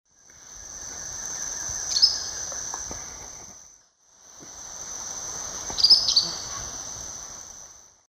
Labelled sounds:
Sulphury Flycatcher (Tyrannopsis sulphurea)
- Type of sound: call, calls
- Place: Sucumbíos: 'La Selva Jungle Lodge', n bank Río Napo, Ecuador
- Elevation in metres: 220